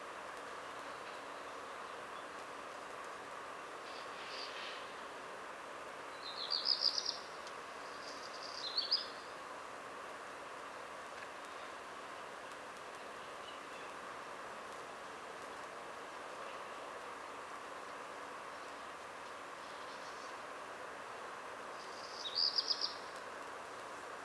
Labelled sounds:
Black Redstart (Phoenicurus ochruros)
- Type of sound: song